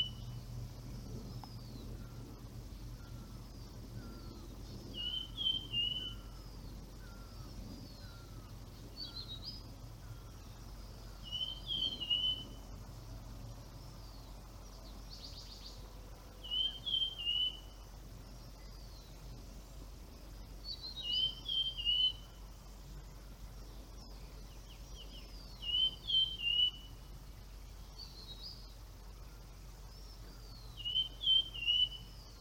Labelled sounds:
Rusty-fronted Barwing (Actinodura egertoni)
- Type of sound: call